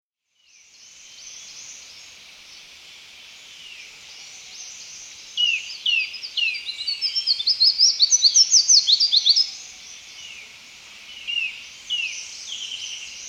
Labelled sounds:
Golden-fronted Whitestart (Myioborus ornatus)
- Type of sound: song
- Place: R.N. Rio Blanco, Caldas, Colombia
- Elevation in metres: 2600
- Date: 2009-12-30 06:20